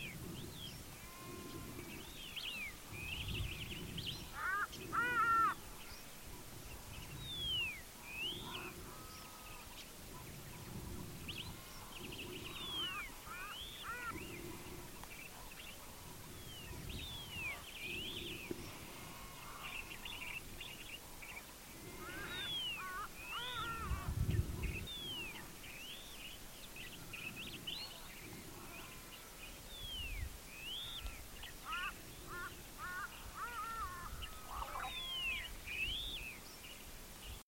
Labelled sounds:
Karoo Long-billed Lark (Certhilauda subcoronata)
- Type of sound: call